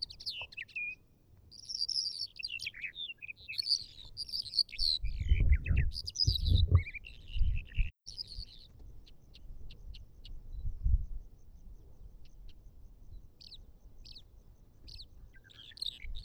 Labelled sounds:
Bimaculated Lark (Melanocorypha bimaculata)
- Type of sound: song